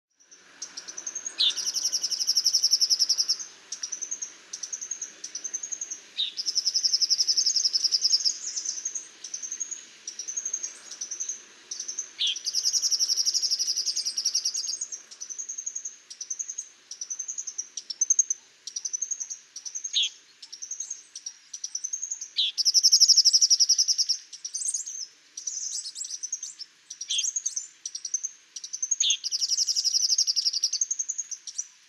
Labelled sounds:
Blue-winged Minla (Actinodura cyanouroptera)
- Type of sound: call
- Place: Old road area. Fraser's Hill (Bukit Fraser), Pahang, Malaysia
- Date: 2014-05-27 16:00
- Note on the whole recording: Calls of several birds in a mixed flock